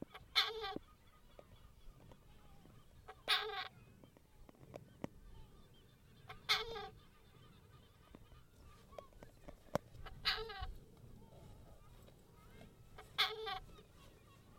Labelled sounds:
European Storm Petrel (Hydrobates pelagicus)
- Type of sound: call
- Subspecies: pelagicus
- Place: Skokholm Island, Pembrokeshire, United Kingdom
- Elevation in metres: 30
- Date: 2015-07-05 12:41
- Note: A series of 'm-ter-chick' calls from a bird in burrow 24, a chamber inside a stone wall. Calling induced by playing a short burst of purr calls from another bird. This individual is a non-purring bird, and therefore could be either male or female. First of two recordings of this individual. One modification made to the recording: the removal of noisy portions at the start and end, so the remaining calls are not the full sequence. Length of gaps between calls not altered. Original WAV files available on request